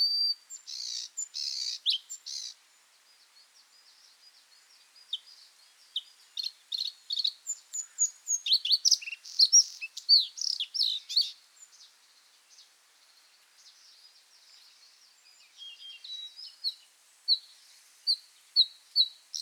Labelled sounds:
Bluethroat (Luscinia svecica)
- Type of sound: song